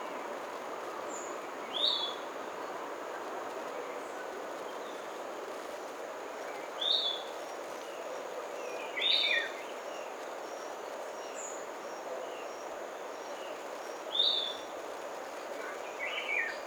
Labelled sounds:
Piratic Flycatcher (Legatus leucophaius)
- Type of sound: song
- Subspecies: leucophaius
- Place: Bosque El Algarrobo, Vereda San Pedro, Tamara, Casanare, Colombia
- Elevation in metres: 560
- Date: 2015-03-22 16:10
- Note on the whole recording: ID accurancy: 100%. Habitat: Borde de bosque secundario. Distance to mic: 20 m. Tascam DR-100MKII, internal mic. Reference: 150321_2132A